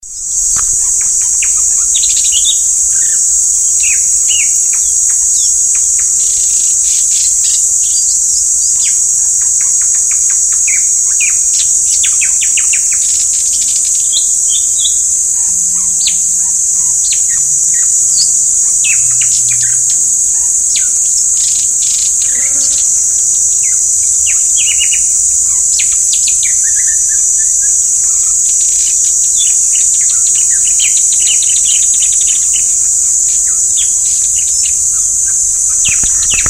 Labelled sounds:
Thrush Nightingale (Luscinia luscinia)
- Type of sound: song
- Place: 5km south of Graaff Reinet, Eastern Cape, South Africa
- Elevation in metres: 800
- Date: 2014-02-01 09:30
- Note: 800km out of range